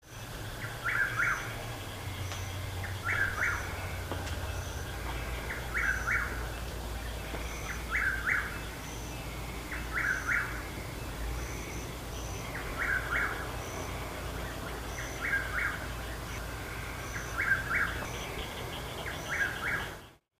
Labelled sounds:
Chuck-will's-widow (Antrostomus carolinensis)
- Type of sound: Song
- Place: Neals Lodges, Concan, TX, United States